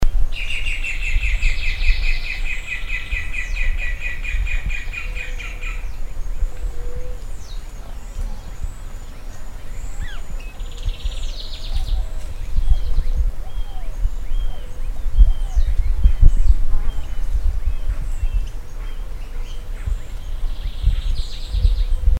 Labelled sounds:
Caribbean Hornero (Furnarius longirostris)
- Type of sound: call
- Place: Albania (Guajira), Colombia
- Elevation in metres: 400
- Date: 2005-07-12 08:00